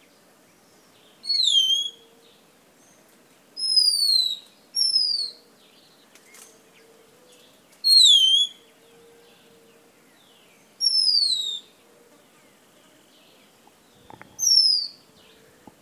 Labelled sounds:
Plumbeous-backed Thrush (Turdus reevei)